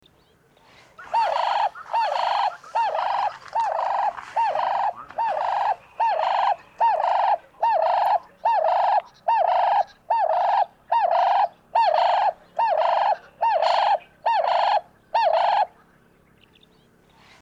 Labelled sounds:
Ring-necked Dove (Streptopelia capicola)
- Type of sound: song
- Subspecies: somalica
- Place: Sof Omar, Ethiopia
- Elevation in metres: 1200
- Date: 2015-01-01 07:00
- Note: song from a bird perched at eye level in a fairly tall tree in roadside thorn forest